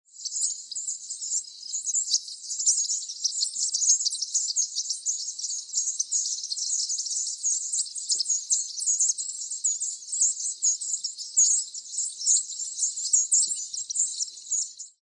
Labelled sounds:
Yellow-crowned Bishop (Euplectes afer)
- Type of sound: call
- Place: Zaagkuildrift road to Kgomo-Kgomo, Gauteng, South Africa
- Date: 2013-02-02 11:00